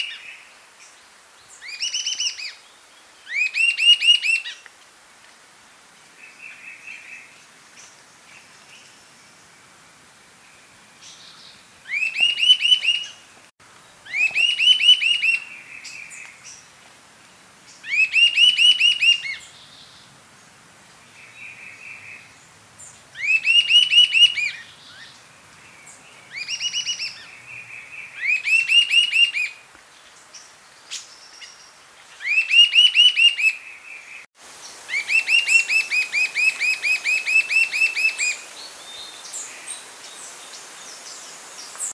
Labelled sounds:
Sibilant Sirystes (Sirystes sibilator)
- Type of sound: song